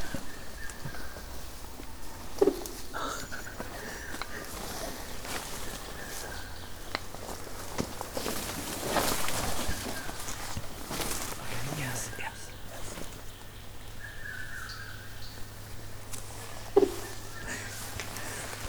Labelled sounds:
Green-breasted Pitta (Pitta reichenowi)
- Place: Kibale, Kamwenge, Western Region, Uganda
- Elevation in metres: 1200
- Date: 2023-05-06 06:30